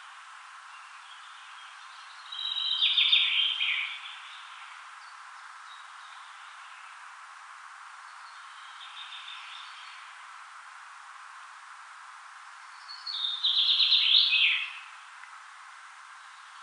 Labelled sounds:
Common Chaffinch (Fringilla coelebs)
- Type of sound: song